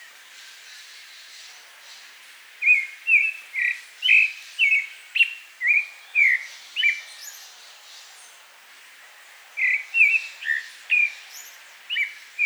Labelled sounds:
Creamy-bellied Thrush (Turdus amaurochalinus)
- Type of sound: song